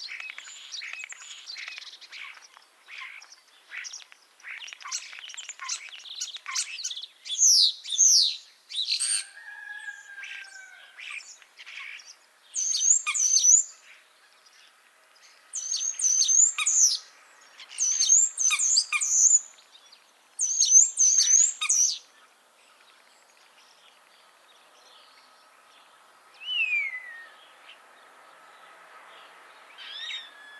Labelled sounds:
Common Starling (Sturnus vulgaris)